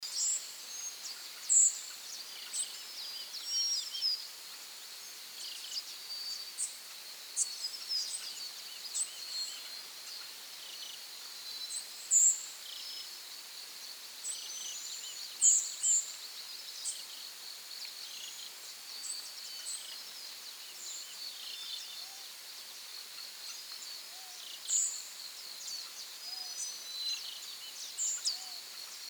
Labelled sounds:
Eyebrowed Thrush (Turdus obscurus)
- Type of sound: call
- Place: New Bataan, Compostela Valley, Davao Region, Philippines
- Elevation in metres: 1100
- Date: 2020-02-15 06:48